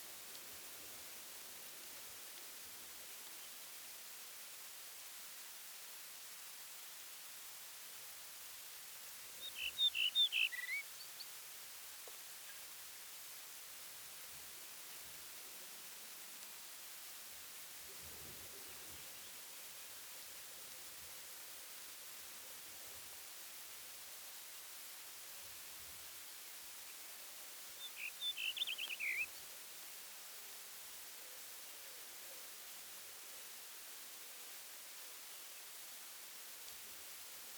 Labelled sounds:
Common Rock Thrush (Monticola saxatilis)